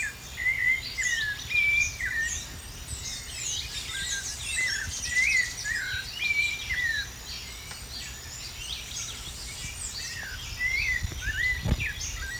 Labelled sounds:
Dagua Thrush (Turdus daguae)
- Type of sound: song